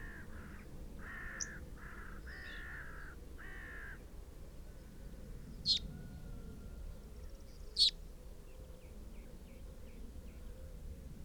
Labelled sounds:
Corn Bunting (Emberiza calandra)
- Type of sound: call